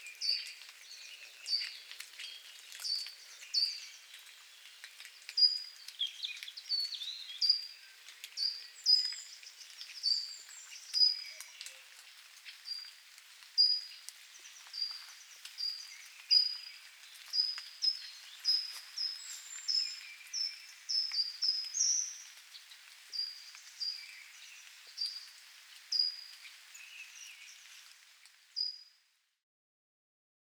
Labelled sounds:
Short-toed Treecreeper (Certhia brachydactyla)
- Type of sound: call